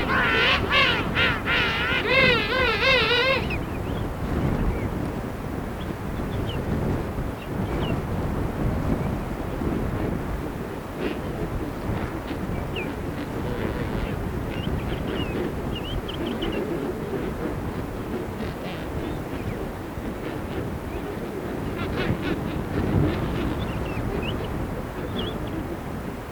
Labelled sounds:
King Penguin (Aptenodytes patagonicus)
- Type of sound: call